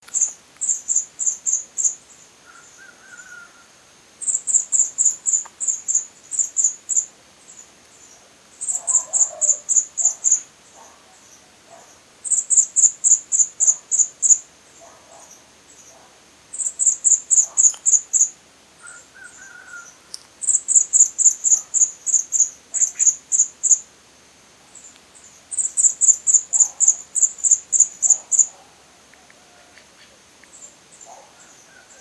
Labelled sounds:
Glittering-throated Emerald (Chionomesa fimbriata)
- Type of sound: song
- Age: adult
- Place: Santa Rita do Novo Destino, Goiás, Chácara Jayrson, Brazil
- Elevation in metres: 500
- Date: 2022-04-29 6:10